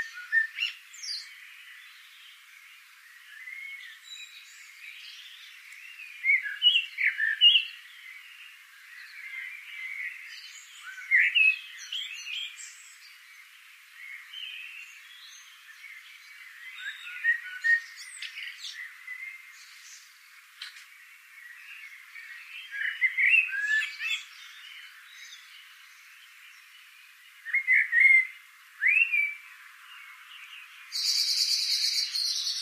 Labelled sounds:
Common Blackbird (Turdus merula)
- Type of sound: song